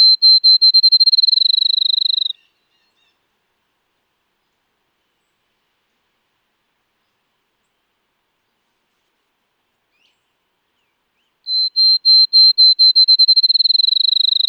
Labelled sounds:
Field Sparrow (Spizella pusilla)
- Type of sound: song